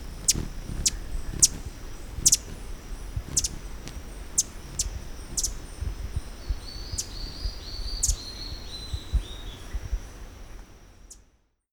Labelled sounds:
Ecuadorian Piedtail (Phlogophilus hemileucurus)
- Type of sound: call, flight call
- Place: Reserva Natural La Isla Escondida, Orito, Putumayo, Colombia
- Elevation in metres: 850
- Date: 2020-12-15 11:30